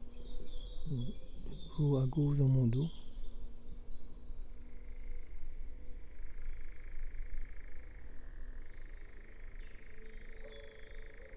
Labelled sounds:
European Nightjar (Caprimulgus europaeus)
- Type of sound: song